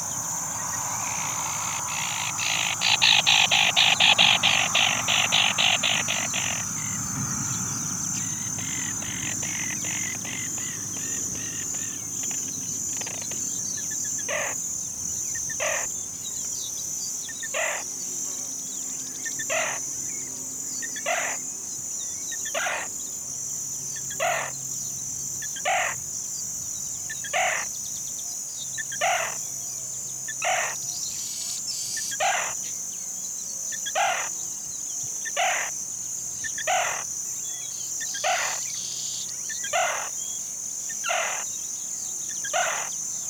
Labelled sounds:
Black Rail (Laterallus jamaicensis)
- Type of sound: call, song
- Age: adult
- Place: Bragança, Para, Brazil
- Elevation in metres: 10
- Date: 2023-07-01 06:30